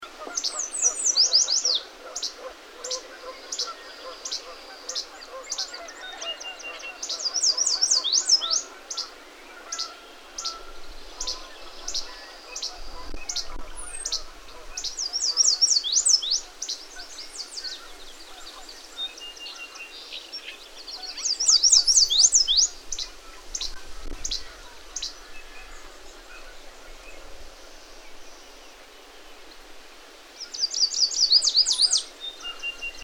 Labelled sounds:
American Yellow Warbler (Setophaga aestiva)
- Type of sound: song
- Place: 3 km south of Fishing Lake, SK, Canada
- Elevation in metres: 3
- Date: 2013-06-04 09:23